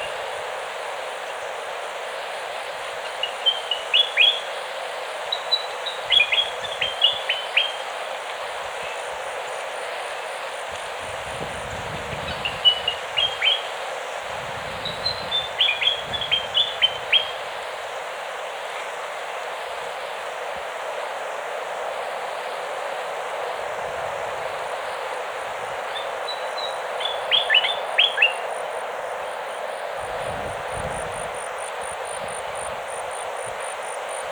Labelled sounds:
Willie Wagtail (Rhipidura leucophrys)
- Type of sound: song